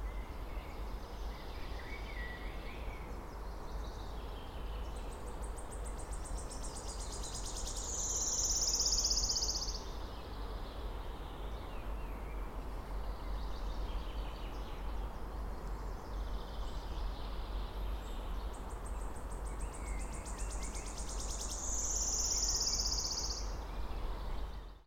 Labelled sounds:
Wood Warbler (Phylloscopus sibilatrix)
- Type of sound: song